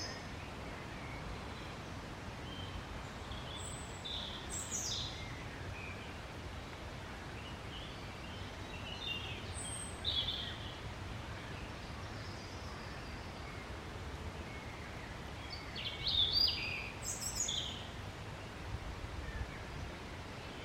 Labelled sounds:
European Robin (Erithacus rubecula)
- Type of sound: song